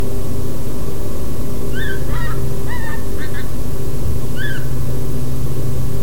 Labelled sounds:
Pink-footed Goose (Anser brachyrhynchus)
- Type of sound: flight call, nocturnal flight call
- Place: Great Britain (near Hunmanby), North Yorkshire, England, United Kingdom
- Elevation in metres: 60
- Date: 2020-02-06 23:25